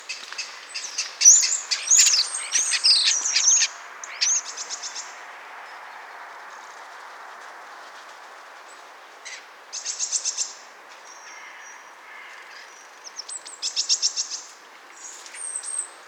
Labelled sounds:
Common Starling (Sturnus vulgaris)
- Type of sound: call, flight call, interaction calls in flight
- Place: Dampierre-en-Yvelines, Yvelines, Île-de-France, France
- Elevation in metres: 100
- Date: 2020-01-25 09:00